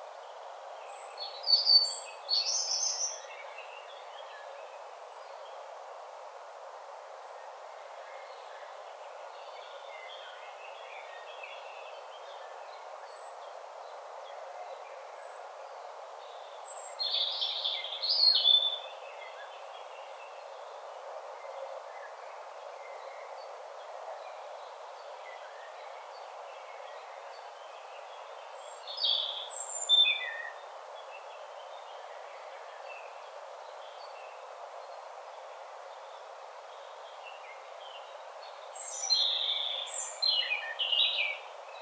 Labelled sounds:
European Robin (Erithacus rubecula)
- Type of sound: song